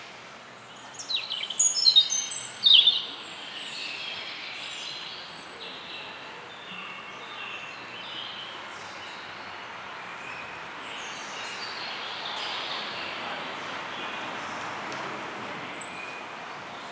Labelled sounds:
European Robin (Erithacus rubecula)
- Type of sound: song
- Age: adult
- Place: Belgrad Ormanı, Istanbul, Turkey
- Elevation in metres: 90
- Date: 2020-06-06 19:15